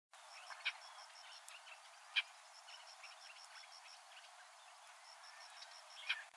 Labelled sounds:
Siberian Rubythroat (Calliope calliope)
- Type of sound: alarm call
- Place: Tambon Mae Tha, Amphoe Mae Tha, Chang Wat Lampang, Thailand
- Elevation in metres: 280
- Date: 2017-11-25 10:00